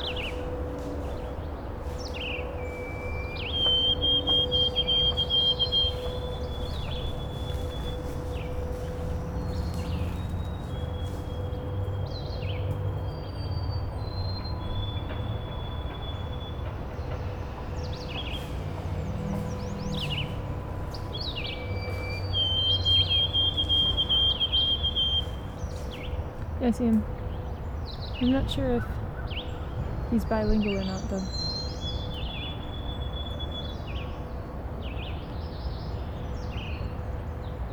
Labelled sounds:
White-throated Sparrow (Zonotrichia albicollis)
- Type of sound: song